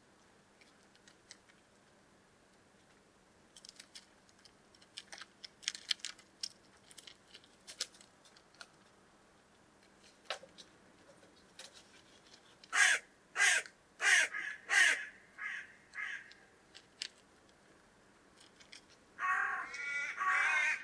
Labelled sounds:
Hooded Crow (Corvus cornix)
- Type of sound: call